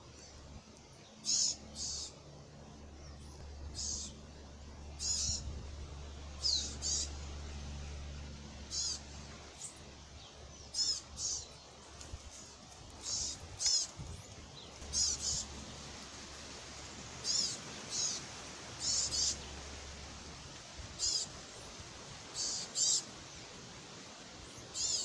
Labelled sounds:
Red-legged Honeycreeper (Cyanerpes cyaneus)
- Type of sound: begging call
- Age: juvenile
- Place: El Valle de Antón, Coclé Province, Panama
- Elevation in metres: 600
- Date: 2021-01-04 09:08